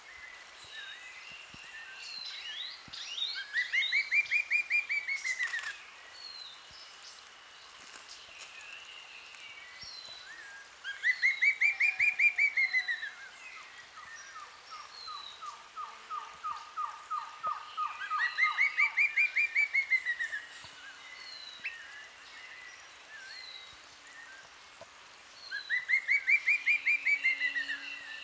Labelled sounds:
Spot-breasted Antvireo (Dysithamnus stictothorax)
- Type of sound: song
- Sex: male
- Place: inland from Joinville ('Santo do Pirai'), Santa Catarina [approx location], Brazil
- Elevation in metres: 20
- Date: 2017-10-24 08:09